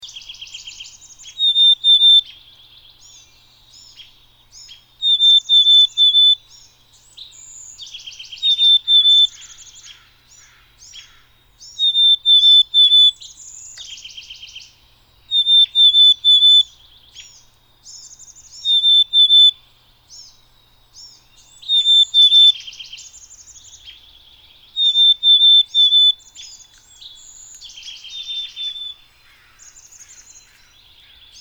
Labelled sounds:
Black-capped Chickadee (Poecile atricapillus)
- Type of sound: song
- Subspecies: occidentalis
- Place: Brier, Snohomish Co., Washington, United States
- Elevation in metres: 100
- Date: 2011-04-20 06:10
- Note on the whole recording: natural vocalization; song from the Pacific NW subspecies, quite different from most other populations